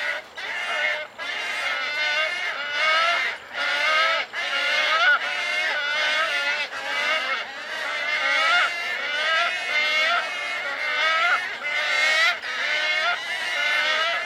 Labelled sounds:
Wood Stork (Mycteria americana)
- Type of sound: begging call